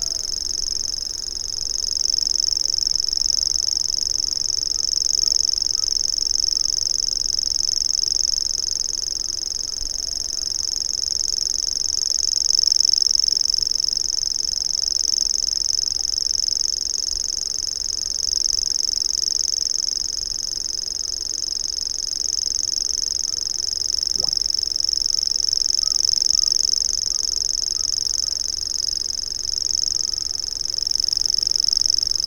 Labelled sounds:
Common Grasshopper Warbler (Locustella naevia)
- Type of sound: song